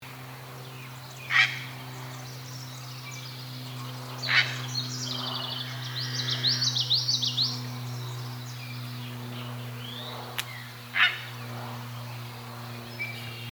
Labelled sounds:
Great Blue Heron (Ardea herodias)
- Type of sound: call, flight call
- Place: Nixon, Washoe County, Nevada, United States
- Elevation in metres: 1200
- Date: 2019-06-03 09:00
- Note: Flying over a riparian corridor, about 60m overhead